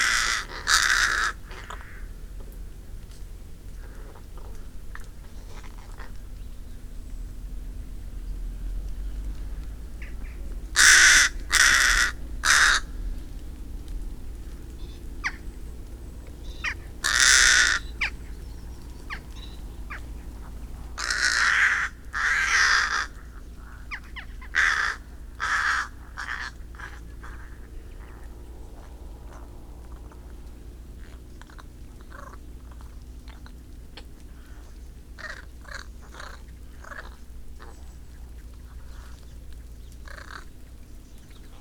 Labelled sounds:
Rook (Corvus frugilegus)
- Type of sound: call